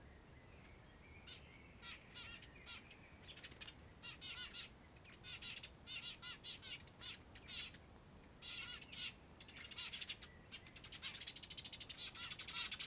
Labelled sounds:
Eurasian Tree Sparrow (Passer montanus)
- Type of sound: call, wing beats
- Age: adult
- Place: Gmina Rydzyna (near Nowa Wieś), leszczyński, Wielkopolskie, Poland
- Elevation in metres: 100
- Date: 2021-04-13 19:41
- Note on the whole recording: Small tree group with small water body among arable fields. At least 5 birds. Recorder Zoom H1N. No edit